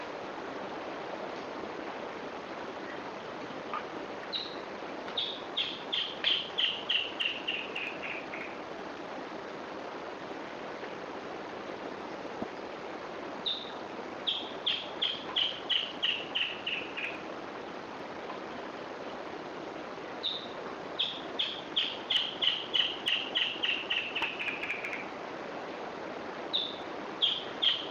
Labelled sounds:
Mangrove Kingfisher (Halcyon senegaloides)
- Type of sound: call
- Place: Gazi Mangrove Boardwalk, Kwale, Kenya
- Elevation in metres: 0
- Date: 2016-01-10 08:00